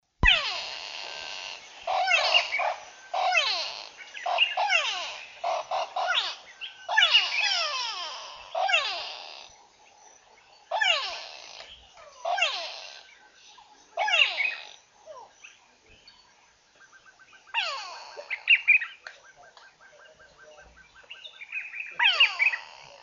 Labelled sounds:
Grey Go-away-bird (Crinifer concolor)
- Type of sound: Call
- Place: South Luangwa National Park Home, Zambia
- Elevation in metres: 510
- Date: 2005-06-12 09:00
- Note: Go-away call plus growls